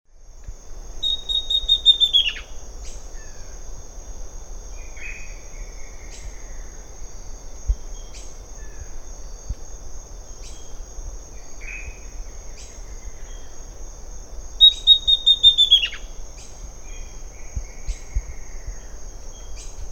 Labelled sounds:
Southern Chestnut-tailed Antbird (Sciaphylax hemimelaena)
- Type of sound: song
- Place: Amazonia Lodge, Alto Madre de Dios, Peru
- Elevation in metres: 550
- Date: 2009-04-14 5:45
- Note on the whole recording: After playback (of call); male